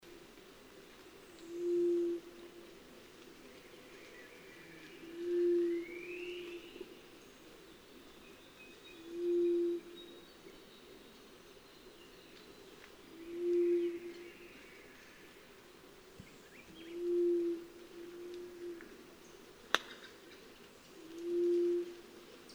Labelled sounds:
White-faced Quail-Dove (Zentrygon albifacies)
- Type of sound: song
- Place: Campamento El Triunfo, Chiapas, Mexico
- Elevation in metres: 2000
- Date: 2015-03-24 08:58